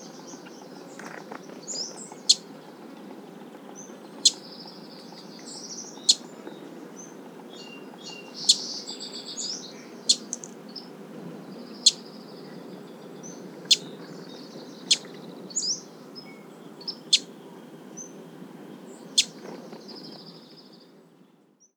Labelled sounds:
Wilson's Warbler (Cardellina pusilla)
- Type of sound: call